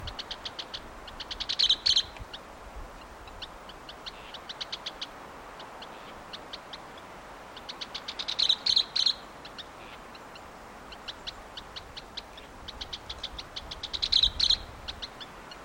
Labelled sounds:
Patagonian Forest Earthcreeper (Upucerthia saturatior)
- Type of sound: alarm call
- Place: Lonquimay, Malleco Province, Araucania, Chile
- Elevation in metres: 1600
- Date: 2014-01-05 15:30